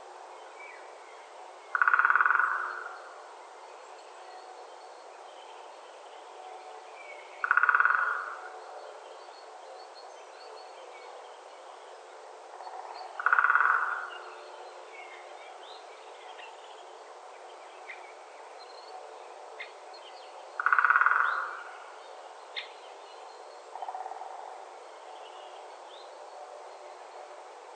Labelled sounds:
Great Spotted Woodpecker (Dendrocopos major)